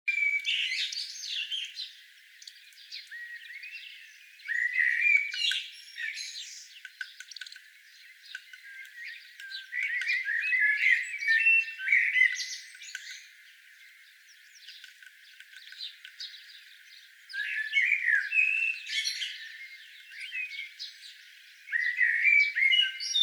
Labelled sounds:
Common Blackbird (Turdus merula)
- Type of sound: song
- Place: Gedser, Danmarksgade, Denmark
- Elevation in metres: 8
- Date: 2017-05-10 14:16
- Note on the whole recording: Filtering option 'high pass' used in Audacity. In addition, a volume increase applied. Passer species in background and great tit (picking on a sunflower seed - hammering sound)